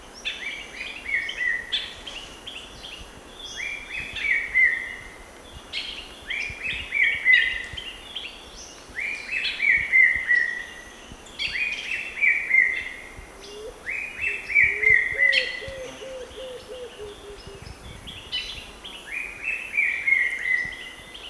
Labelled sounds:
Barred Long-tailed Cuckoo (Cercococcyx montanus)
- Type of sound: song
- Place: Vikongwa camp and general area, Ndundulu, Udzungwa Mts, Tanzania
- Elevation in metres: 1400
- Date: 2018-11-04 12:38